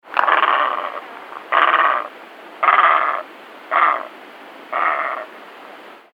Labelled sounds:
Great Egret (Ardea alba)
- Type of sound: call
- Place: Bushwillow Estate, Vaalkop Dam Nature Reserve, near Beestekraal, North West, South Africa
- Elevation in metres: 1000
- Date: 2015-12-31 17:30